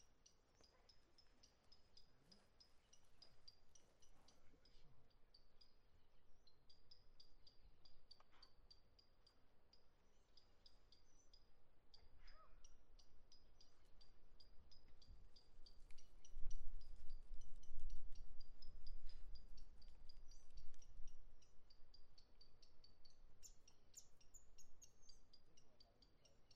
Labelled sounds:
Streak-fronted Thornbird (Phacellodomus striaticeps)